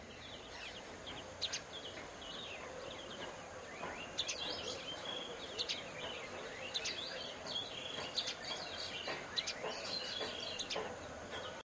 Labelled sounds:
House Sparrow (Passer domesticus)
- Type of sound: call
- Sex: male
- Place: Durgapur, Bardhaman, West Bengal, India
- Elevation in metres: 80
- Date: 2013-11-16 16:19